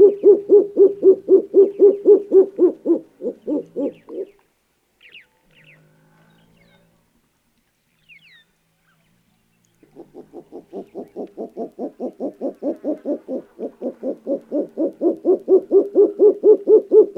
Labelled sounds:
Speckled Pigeon (Columba guinea)
- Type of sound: song